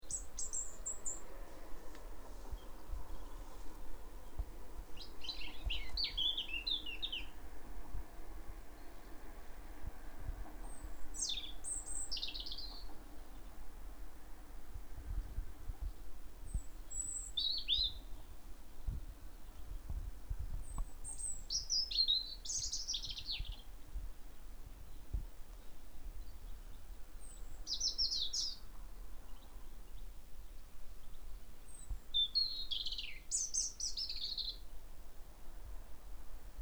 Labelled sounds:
European Robin (Erithacus rubecula)
- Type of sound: song
- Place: PN de Monfrague, Extremadura, Spain
- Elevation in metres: 280
- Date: 2018-03-21 14:30
- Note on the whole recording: Recorded on a Tascam DR-05 using a Polsen SCL-1075 microphone, amplified on GarageBand. Individual singing amidst thick tree canopy along inclined hiking trail